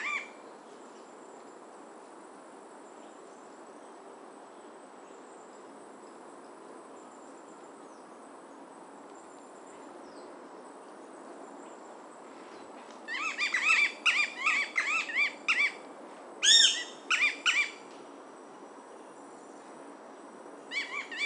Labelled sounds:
Banded Woodpecker (Chrysophlegma miniaceum)
- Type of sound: call